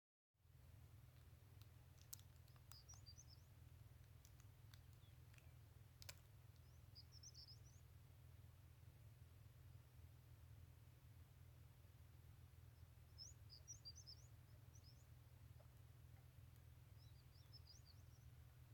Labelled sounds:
Horned Lark (Eremophila alpestris)
- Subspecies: peregrina
- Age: adult
- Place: Pontezuela, Toca, Boyacá, Colombia
- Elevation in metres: 2700
- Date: 2017-07-03 15:00